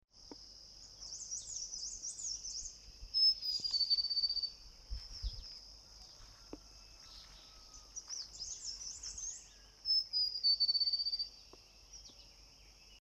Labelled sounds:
Pygmy Flycatcher (Ficedula hodgsoni)
- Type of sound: song
- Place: 20th Mile, Pedong, West Bengal, India
- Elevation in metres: 1700
- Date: 2016-06-01 09:00